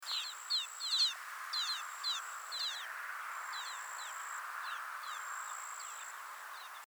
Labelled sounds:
Locust Finch (Paludipasser locustella)
- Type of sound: flight call
- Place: Malawi, Lilongwe airport dambo, Central Region
- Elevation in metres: 1200
- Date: 2015-12-04 08:40
- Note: Calls just at taking off and in flight. Small group of about 5-6 in the area, but sometimes on ground as single pair